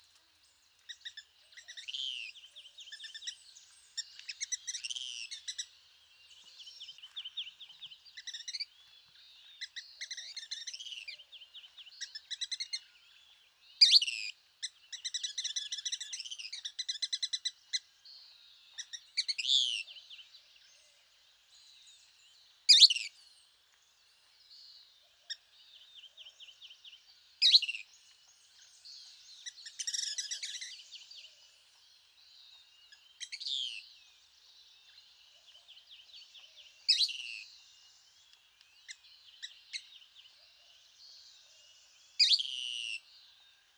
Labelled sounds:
Thick-billed Kingbird (Tyrannus crassirostris)
- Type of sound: call
- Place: San Pablo Etla, Oaxaca, Mexico
- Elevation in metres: 1700
- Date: 2021-05-21 07:00